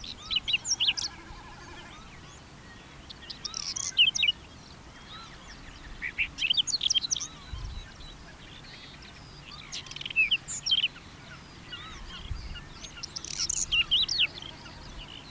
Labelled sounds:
Whinchat (Saxicola rubetra)
- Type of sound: song